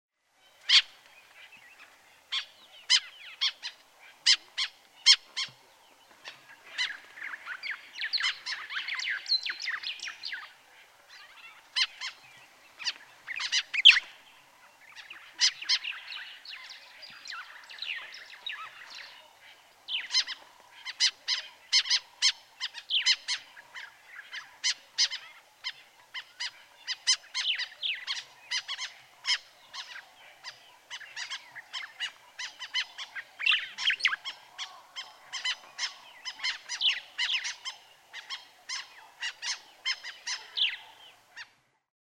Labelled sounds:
White-browed Sparrow-Weaver (Plocepasser mahali)
- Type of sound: call, song
- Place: Erongo Wilderness Lodge, Namibia
- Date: 2016-11-12 6:00